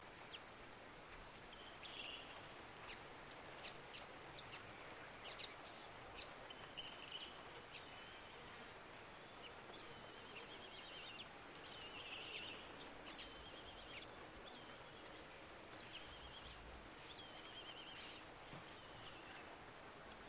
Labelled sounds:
Senegal Eremomela (Eremomela pusilla)
- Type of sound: call
- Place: Station scientifique de Lamto, Ivory Coast
- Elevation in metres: 80
- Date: 2017-02-12 10:30
- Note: Contact calls among a group of about 6 birds foraging in the wooded savannah